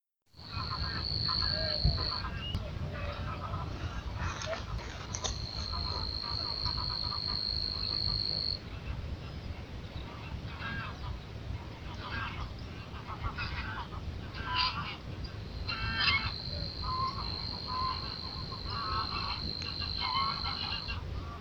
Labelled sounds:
Savi's Warbler (Locustella luscinioides)
- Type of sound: song
- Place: Argenta, Provincia di Ferrara, Emilia-Romagna, Italy
- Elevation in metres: 10
- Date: 2019-04-06 09:30